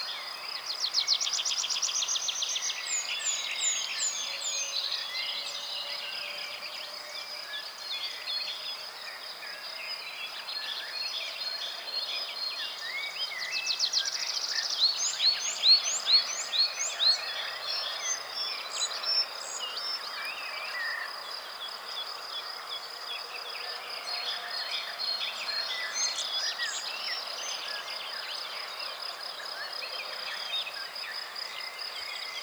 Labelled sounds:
Tree Pipit (Anthus trivialis)
- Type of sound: song